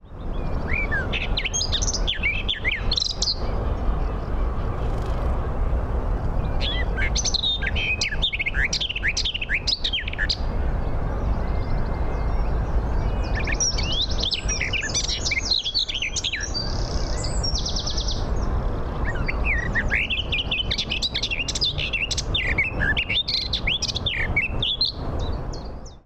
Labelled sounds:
Garden Warbler (Sylvia borin)
- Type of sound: song
- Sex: male
- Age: adult
- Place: Norwich, Norfolk, England, United Kingdom
- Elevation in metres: 10
- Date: 2021-05-09 10:00